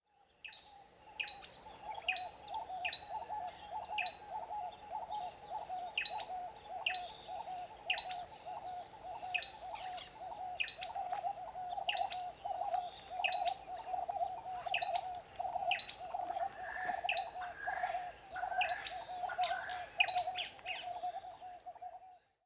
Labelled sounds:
Singing Cisticola (Cisticola cantans)
- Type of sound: song
- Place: Kassagne, Foni Bintang Karenai, Brikama, Gambia
- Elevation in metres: 20
- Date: 2023-11-20 07:30